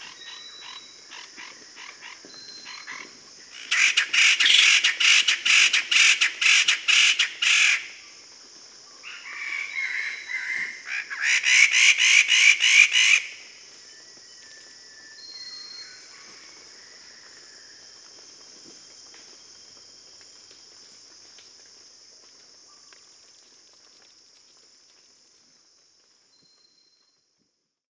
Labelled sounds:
Standardwing (Semioptera wallacii)
- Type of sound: song